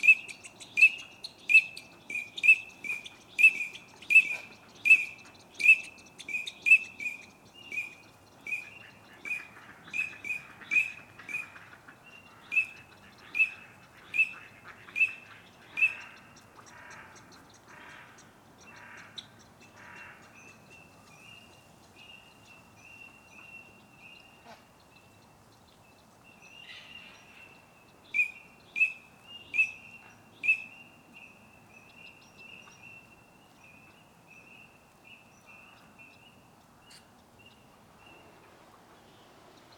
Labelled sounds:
Eurasian Teal (Anas crecca)
- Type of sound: call